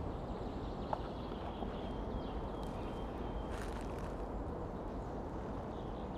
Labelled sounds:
Willow Tit (Poecile montanus)
- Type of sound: song
- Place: Honchary, Pustomytivs'kyi district, L'vivs'ka oblast, Ukraine
- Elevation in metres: 300
- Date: 2021-05-05 13:30